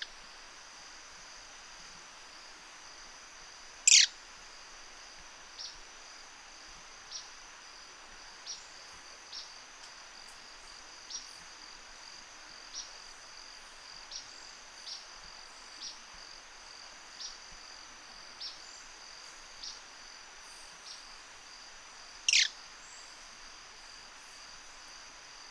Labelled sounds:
Orange-collared Manakin (Manacus aurantiacus)
- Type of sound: call